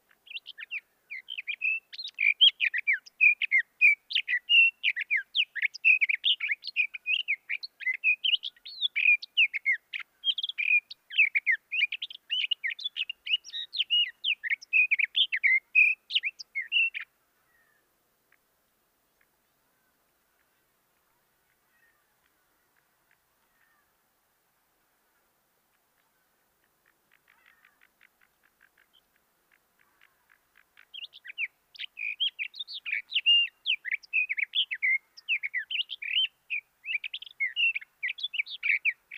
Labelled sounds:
Sage Thrasher (Oreoscoptes montanus)
- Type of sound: song